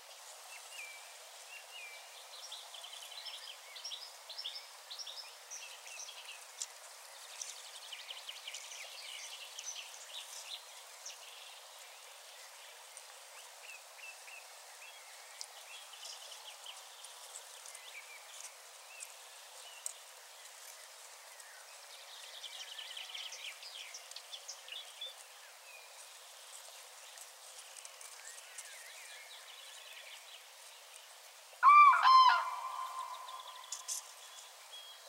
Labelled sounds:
Common Crane (Grus grus)
- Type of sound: call